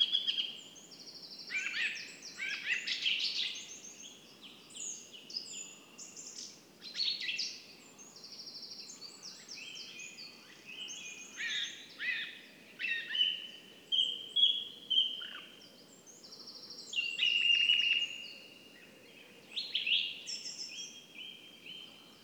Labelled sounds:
Song Thrush (Turdus philomelos)
- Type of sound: song